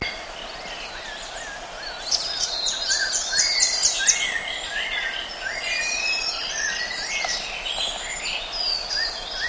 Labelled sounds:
Velvet-fronted Nuthatch (Sitta frontalis)
- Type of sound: call
- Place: Sabah; Mt. Kinabalu National Park, Malaysia